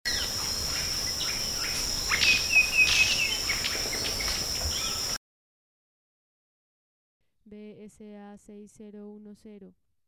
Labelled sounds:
Black-capped Becard (Pachyramphus marginatus)
- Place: PNN Chiribiquete, cunaré- Amú, Colombia
- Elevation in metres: 350
- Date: 2001-01-02